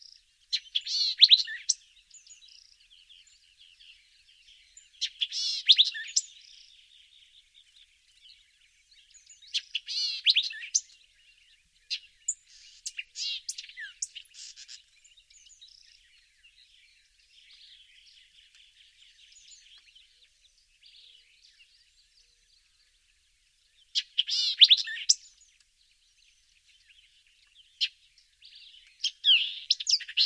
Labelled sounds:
White-eyed Vireo (Vireo griseus)
- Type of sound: song
- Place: General Bravo, Nuevo León, Mexico
- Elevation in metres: 260
- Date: 2017-07-16 07:30